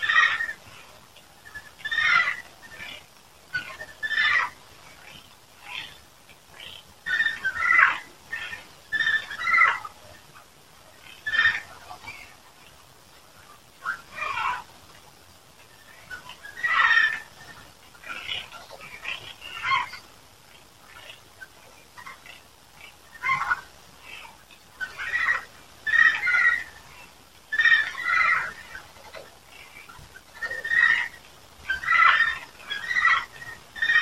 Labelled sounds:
Eurasian Jay (Garrulus glandarius)